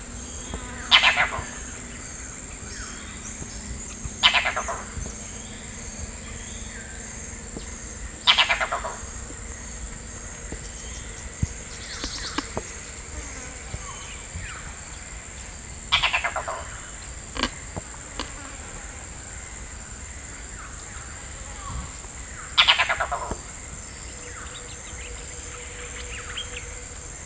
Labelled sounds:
Red-bearded Bee-eater (Nyctyornis amictus)
- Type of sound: song